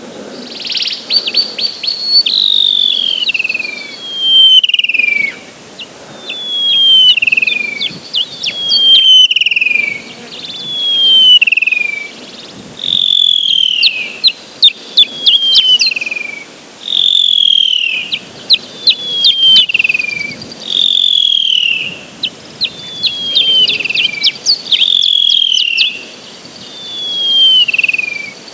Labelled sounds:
African Rock Pipit (Anthus crenatus)
- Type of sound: 2 birds calling simultaneously, one start giving new trilling " whreeeuuu" vocal
- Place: Prynnsberg Tower area, Groblershoop, Northern Cape, South Africa
- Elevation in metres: 1100
- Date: 2018-01-22 09:30